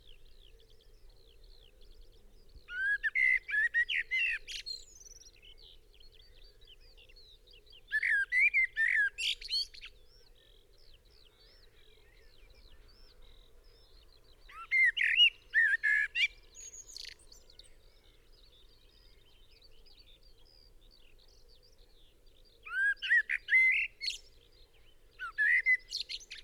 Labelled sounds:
Common Blackbird (Turdus merula)
- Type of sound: song
- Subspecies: merula
- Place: Ryedale District, (near Helperthorpe), North Yorkshire, England, United Kingdom
- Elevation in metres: 80
- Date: 2019-05-19 05:13